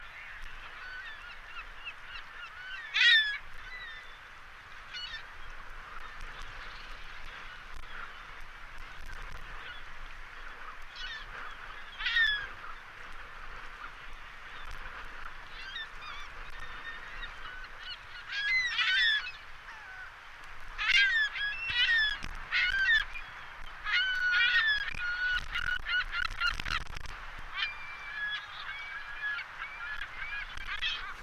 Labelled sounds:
California Gull (Larus californicus)